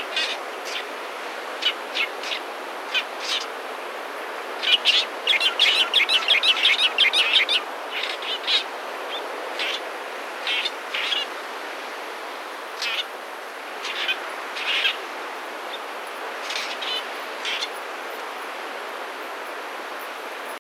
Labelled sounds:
Black Drongo (Dicrurus macrocercus)
- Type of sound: song